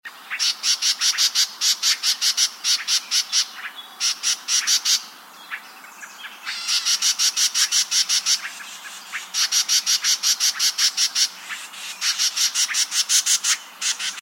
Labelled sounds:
Carolina Wren (Thryothorus ludovicianus)
- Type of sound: call, scolding call
- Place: Palmyra, NJ, United States
- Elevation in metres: 5
- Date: 2006-07-15